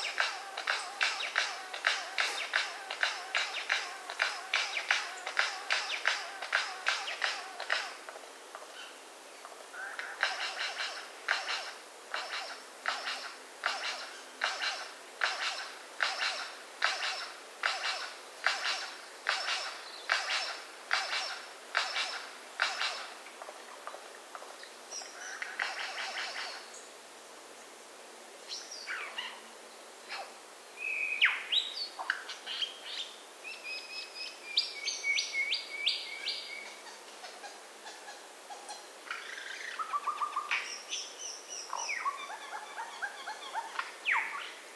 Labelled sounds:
Superb Lyrebird (Menura novaehollandiae)
- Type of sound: song